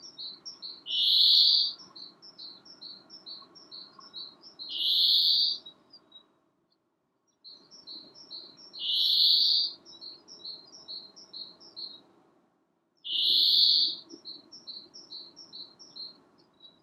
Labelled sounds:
European Greenfinch (Chloris chloris)
- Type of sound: song